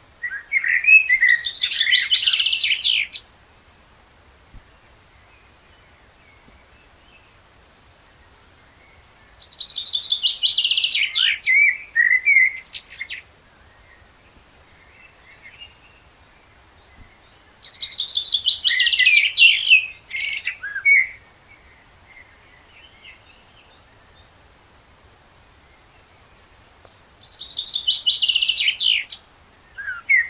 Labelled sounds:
Common Blackbird (Turdus merula)
- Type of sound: song